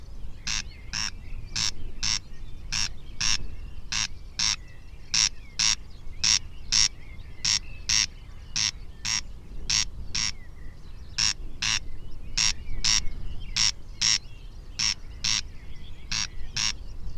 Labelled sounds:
Corn Crake (Crex crex)
- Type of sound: song
- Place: Argyll and Bute, Scotland, United Kingdom
- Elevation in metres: 10
- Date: 2018-05-25 04:24
- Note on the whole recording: Corn crake song ... RSPB Loch Gruinart ... not filtered ... SASS used as a frontline mic ... background noise